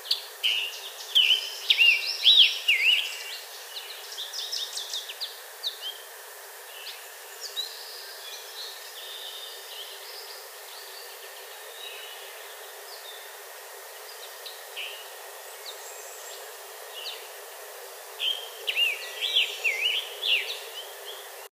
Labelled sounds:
Scarlet Tanager (Piranga olivacea)